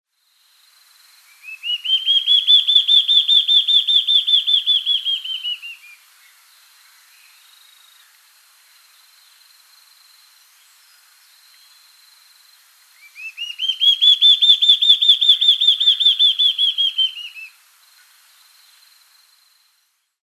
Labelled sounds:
Large-tailed Antshrike (Mackenziaena leachii)
- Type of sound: song
- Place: Argentina Salto Encantado, Misiones, Argentina
- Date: 1990-10-14